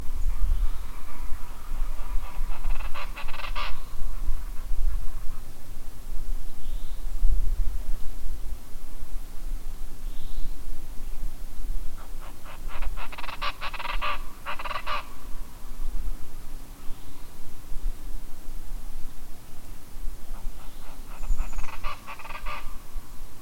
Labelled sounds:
West Mexican Chachalaca (Ortalis poliocephala)
- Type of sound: song
- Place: San Augustin Etla, camino al bosque, Mexico
- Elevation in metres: 1900
- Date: 2014-03-05 08:00